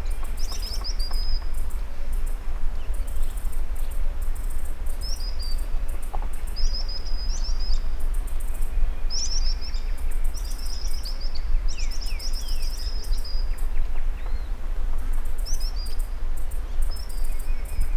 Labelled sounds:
Swallow-winged Puffbird (Chelidoptera tenebrosa)
- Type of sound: song